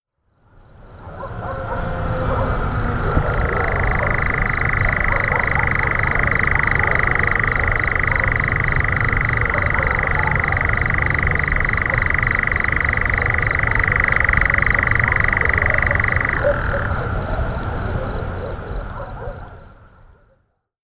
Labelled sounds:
European Nightjar (Caprimulgus europaeus)
- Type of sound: song
- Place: Sa Cabaneta, Illes Balears, Spain
- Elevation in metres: 90
- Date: 2020-05-05 22:07
- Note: One 15-second churr